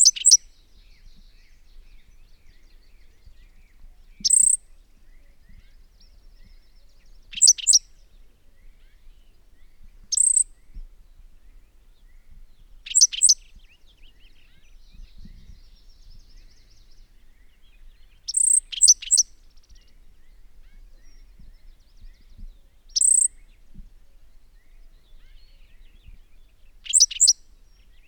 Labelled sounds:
Five-striped Sparrow (Amphispizopsis quinquestriata)
- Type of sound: song